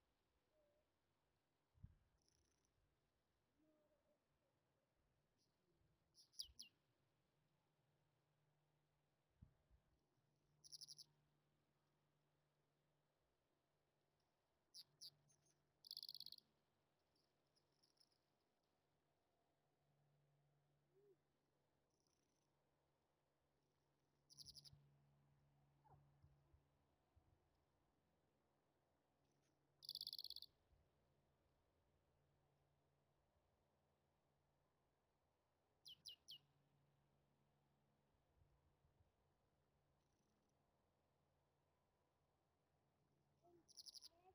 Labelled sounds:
Rufous Grasswren (Amytornis whitei)
- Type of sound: call